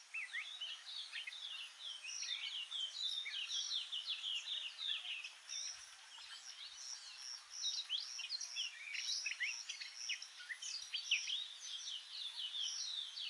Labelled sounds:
Northern Yellow White-eye (Zosterops senegalensis)
- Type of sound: call, song
- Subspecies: jacksoni
- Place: Maruri, Nairobi, Kenya
- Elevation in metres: 1600
- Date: 2015-12-06 17:30
- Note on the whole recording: Initially reported as Kikuyu White-eye but see comment by J. Bradley